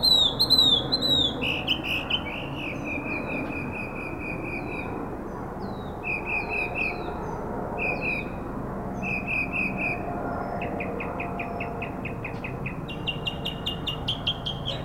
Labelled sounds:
Northern Mockingbird (Mimus polyglottos)
- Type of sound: song